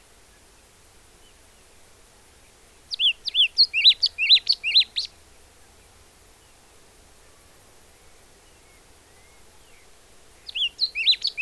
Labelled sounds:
Plumbeous Seedeater (Sporophila plumbea)